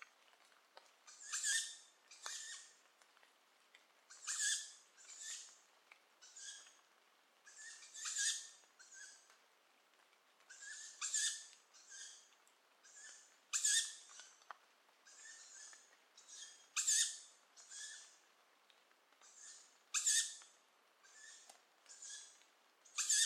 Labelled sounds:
Tawny Owl (Strix aluco)
- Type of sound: begging call